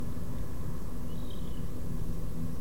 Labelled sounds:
Water Rail (Rallus aquaticus)
- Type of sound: flight call, nocturnal flight call
- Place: Great Britain (near Hunmanby), North Yorkshire, England, United Kingdom
- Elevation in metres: 60
- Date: 2022-03-09 21:39